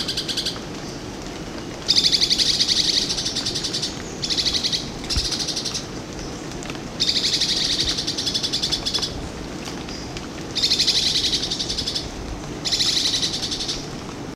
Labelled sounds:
Zeledon's Antbird (Percnostola zeledoni)
- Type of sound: alarm call